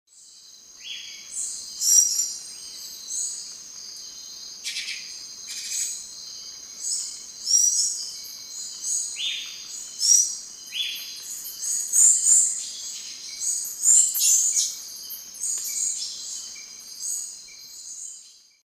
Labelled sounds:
Ochre-breasted Tanager (Chlorothraupis stolzmanni)
- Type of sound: call
- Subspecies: dugandi
- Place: Esmeraldas: Charco Vicente, Río San Miguel, Cotacachi-Cayapas Ecological Reserve, Ecuador
- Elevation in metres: 450
- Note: Moore et al. 2013: Bird Sounds of Ecuador DVD During territorial dispute